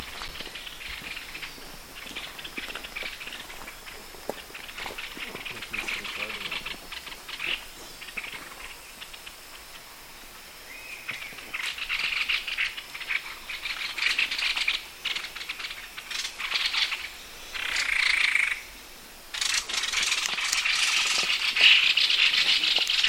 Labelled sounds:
White-bibbed Babbler (Stachyris thoracica)
- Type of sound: alarm call, call
- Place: Gunung Halimun NP, West Java, Indonesia
- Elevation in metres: 1300
- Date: 2014-09-29 09:00